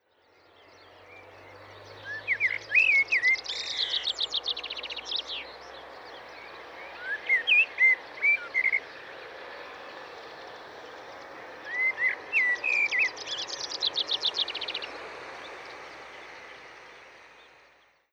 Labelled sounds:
Common Blackbird (Turdus merula)
- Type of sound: call
- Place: Arrondissement des Sables-d'Olonne (near Notre-Dame-de-Monts), Vendée, Pays de la Loire, Journal Blanc, France
- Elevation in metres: 0
- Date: 2021-05-07 08:02